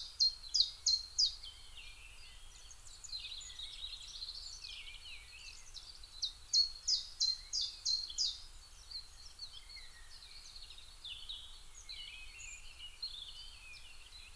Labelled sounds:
Common Chiffchaff (Phylloscopus collybita)
- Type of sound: song